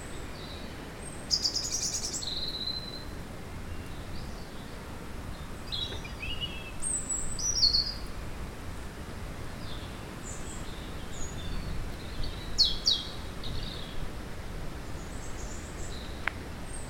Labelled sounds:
European Robin (Erithacus rubecula)
- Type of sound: song